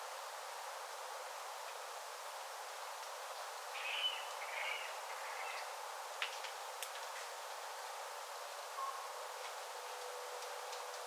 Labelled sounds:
Water Rail (Rallus aquaticus)
- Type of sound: flight call
- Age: adult
- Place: tuin Guus, Laplacestraat Amsterdam, Netherlands
- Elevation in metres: 0
- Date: 2022-06-09 02:24